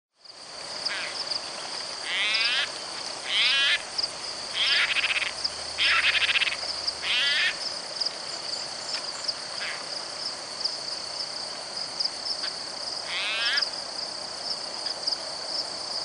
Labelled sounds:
Broad-billed Roller (Eurystomus glaucurus)
- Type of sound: call
- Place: Tujering, Gambia
- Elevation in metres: 20
- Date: 2018-06-28 18:00